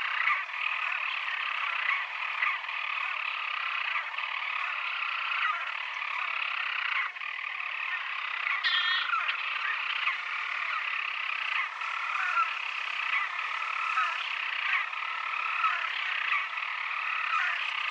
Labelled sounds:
European Storm Petrel (Hydrobates pelagicus)